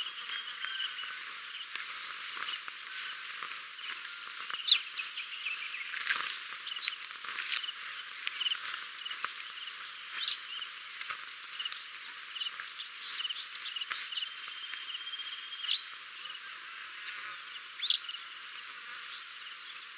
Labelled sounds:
Plain-backed Pipit (Anthus leucophrys)